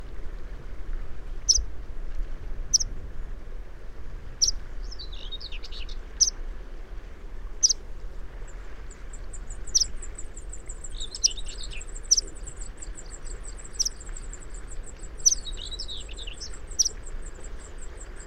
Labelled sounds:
Meadow Pipit (Anthus pratensis)
- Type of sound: alarm call
- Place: Ireland (near Tacumshane), Wexford, County Wexford, Ireland
- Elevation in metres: 0
- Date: 2021-06-23 18:00